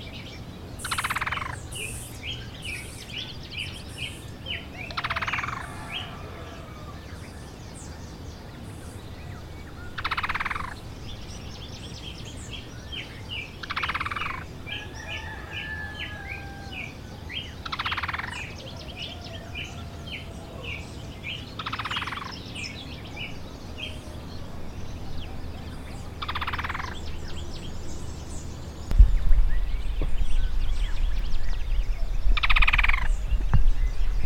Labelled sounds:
Slaty Spinetail (Synallaxis brachyura)
- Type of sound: call